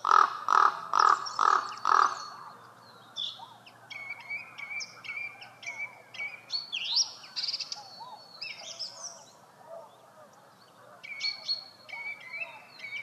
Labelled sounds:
Northern Raven (Corvus corax)
- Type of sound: call